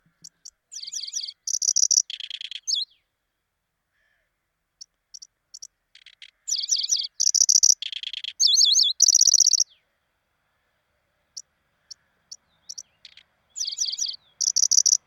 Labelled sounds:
Pallas's Grasshopper Warbler (Helopsaltes certhiola)
- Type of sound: song
- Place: Tyup, Ysyk Kol Province, Kyrgyzstan
- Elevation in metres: 1700
- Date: 2015-06-06 8:30